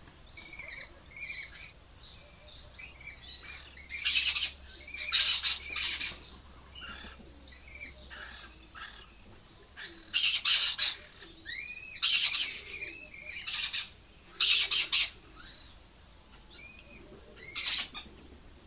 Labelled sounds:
Lesser Kestrel (Falco naumanni)